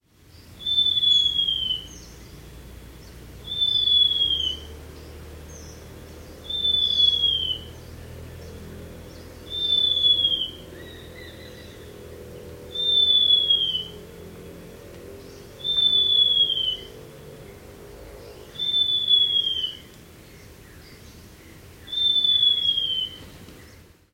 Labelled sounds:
Eyebrowed Wren-Babbler (Napothera epilepidota)
- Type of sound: song
- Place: Doi Ang Khang, North Western Thailand, Thailand
- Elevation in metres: 1400
- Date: 2011-12-16 06:00